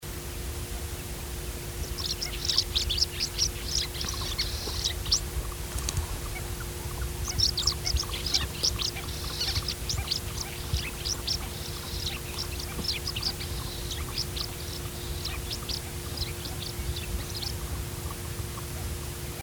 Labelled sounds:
Puna Pipit (Anthus brevirostris)
- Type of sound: flight song
- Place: Jujuy: Laguna Runtuyoc, Argentina
- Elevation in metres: 3500
- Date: 2009-03-22 12:20
- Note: Tape ref. A 65-69